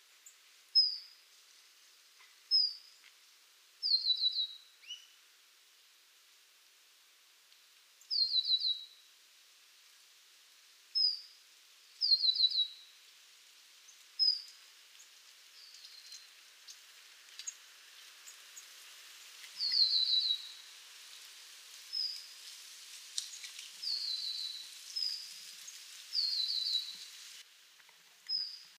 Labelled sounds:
West Mexican Euphonia (Euphonia godmani)
- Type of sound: call